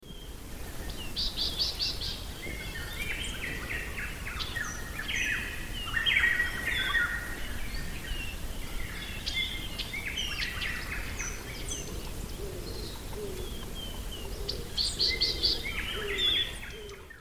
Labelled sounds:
White-backed Black Tit (Melaniparus leuconotus)
- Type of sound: call
- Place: Menagesha National Forest, Ethiopia
- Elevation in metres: 2600
- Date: 2010-12-18 8:40